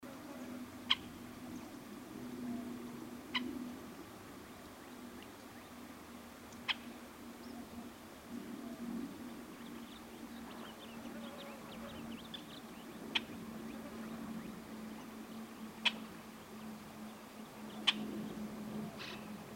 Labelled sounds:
Great-tailed Grackle (Quiscalus mexicanus)
- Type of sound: call
- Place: Salt River - Coon Bluff Recreation Area, Maricopa County, Arizona, United States
- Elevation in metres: 400
- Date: 2014-06-23 17:59